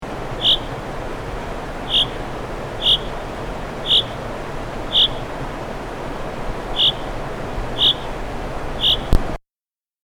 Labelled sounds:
Common Chaffinch (Fringilla coelebs)
- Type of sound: call
- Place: fr, Crete de couret, Luz SAint SAuveur, Hautes Pyrénées, France
- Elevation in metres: 420
- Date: 2011-07-11
- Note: background noise strong